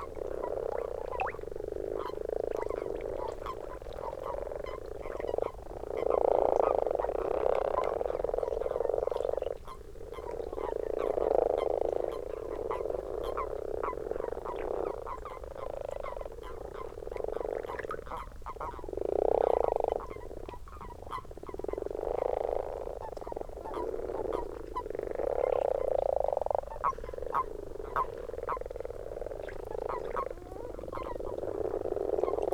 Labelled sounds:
Common Frog (Rana temporaria)
- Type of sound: advertisement call